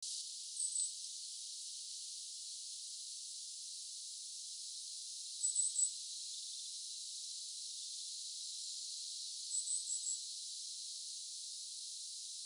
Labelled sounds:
Goldcrest (Regulus regulus)
- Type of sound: call
- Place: augsburg-siebentischwald-ehem. behringer hof, Germany
- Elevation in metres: 500
- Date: 2016-10-13 15:00